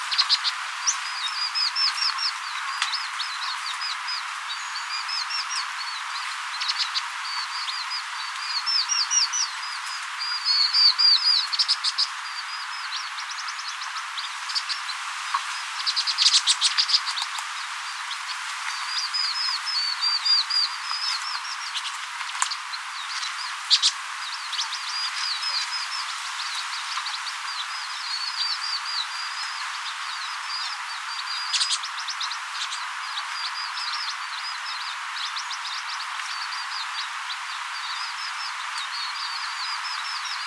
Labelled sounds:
Ashy-throated Parrotbill (Sinosuthora alphonsiana)
- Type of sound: call
- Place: Casale Litta, Varese, Lombardy, Italy
- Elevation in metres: 240
- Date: 2014-05-15 11:58